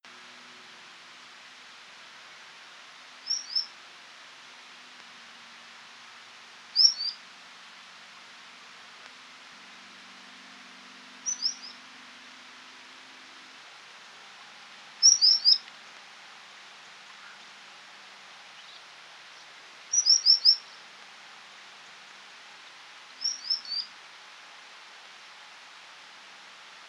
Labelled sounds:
Common Sandpiper (Actitis hypoleucos)
- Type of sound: flight call
- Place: Área Metropolitana de Sevilla (near Isla Mayor), Sevilla, Andalucía, Spain
- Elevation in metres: 0
- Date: 2018-08-07 09:38